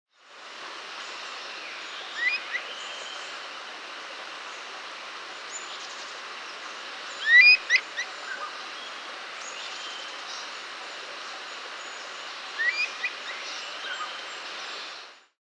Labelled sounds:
Changeable Hawk-Eagle (Nisaetus cirrhatus)
- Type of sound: call
- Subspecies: cirrhatus
- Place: Chinnar Wildlife Sanctuary--Chinnar, Tiruppur County, Tamil Nadu, India
- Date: 2017-04-16 9:30